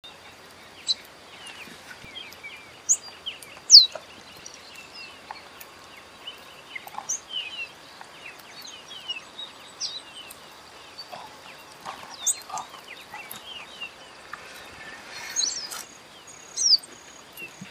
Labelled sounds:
Pearly-bellied Seedeater (Sporophila pileata)
- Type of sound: song
- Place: Cristalina, Goiás, Brazil
- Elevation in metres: 1200
- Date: 2018-10-17 8:39